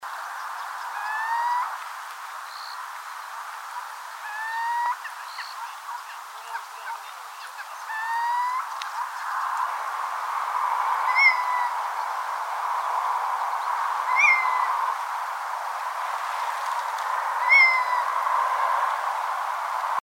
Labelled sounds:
Little Owl (Athene noctua)
- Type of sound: song
- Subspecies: lilith
- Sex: male
- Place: Skarinou, Larnaca, Cyprus
- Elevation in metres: 100
- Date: 2022-04-24 19:30